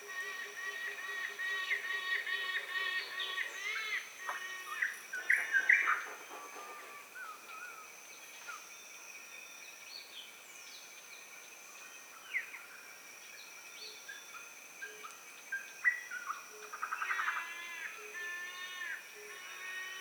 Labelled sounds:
Yellow-casqued Hornbill (Ceratogymna elata)